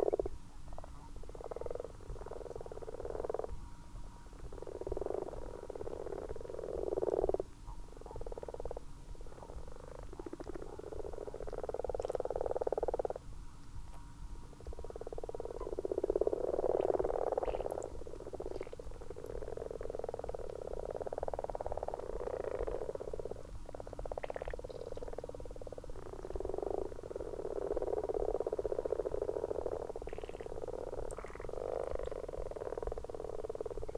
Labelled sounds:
Common Frog (Rana temporaria)
- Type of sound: advertisement call